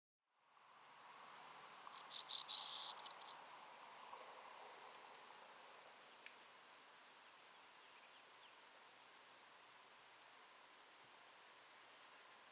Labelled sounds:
Townsend's Warbler (Setophaga townsendi)
- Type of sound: song
- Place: Crow Creek road, Anchorage, Alaska, United States
- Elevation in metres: 90
- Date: 2016-06-03 10:30